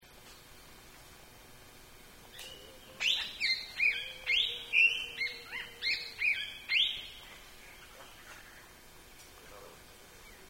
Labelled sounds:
Grey-headed Parakeet (Psittacula finschii)
- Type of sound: call
- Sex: male
- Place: near Saw (on road to Chauk), Myanmar
- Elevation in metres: 550
- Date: 2011-01-19 07:20